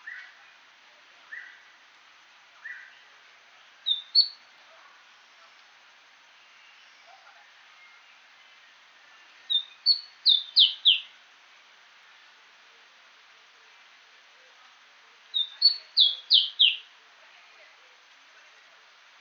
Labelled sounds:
Splendid Sunbird (Cinnyris coccinigastrus)
- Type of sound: song